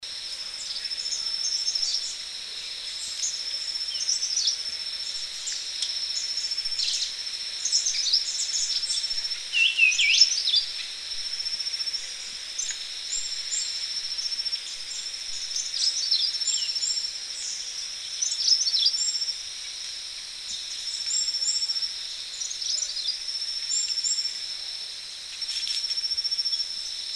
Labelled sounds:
Grey-hooded Sunbird (Aethopyga primigenia)
- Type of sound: call, song
- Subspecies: primigenia
- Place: Mount Kitanglad, Mindanao, Philippines
- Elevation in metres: 2500
- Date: 2001-02-13 09:55